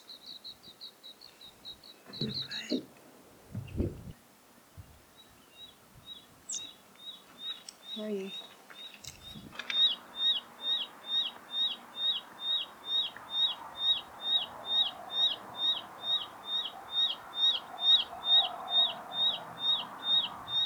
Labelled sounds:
Karoo Eremomela (Eremomela gregalis)
- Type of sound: call